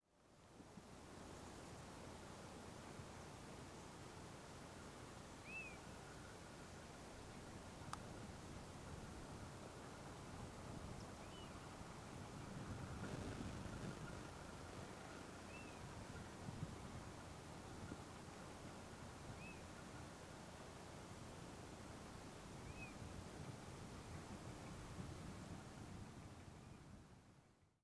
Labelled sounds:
European Honey Buzzard (Pernis apivorus)
- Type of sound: call, flight call
- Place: Lixa do Alvão, Vila Pouca de Aguiar, Vila Real, Portugal
- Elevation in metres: 850
- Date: 2021-09-01 14:30